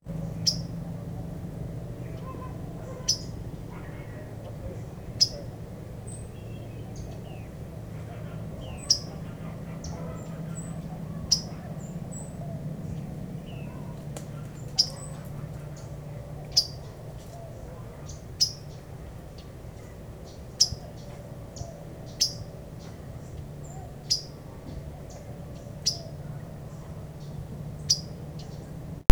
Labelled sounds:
Northern Waterthrush (Parkesia noveboracensis)
- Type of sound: call
- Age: adult
- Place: Localidad Reserva Estatal El Palmar--Santuario de los Flamencos, Mexico
- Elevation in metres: 0
- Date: 2024-02-02 07:30